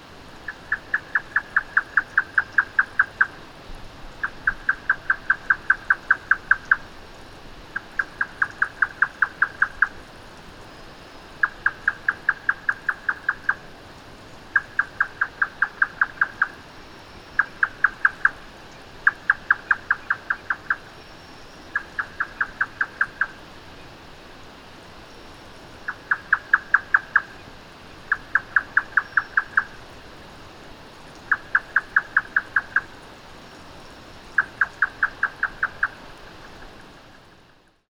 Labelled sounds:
Grey Nightjar (Caprimulgus jotaka)
- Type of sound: song